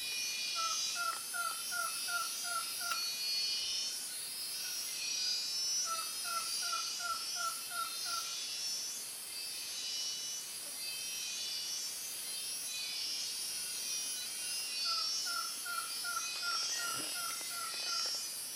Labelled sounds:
White-shouldered Antshrike (Thamnophilus aethiops)
- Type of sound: song
- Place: Cidelândia, Reserva da Suzano, Maranhão: BR, Brazil
- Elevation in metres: 320
- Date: 2022-12-03 15:30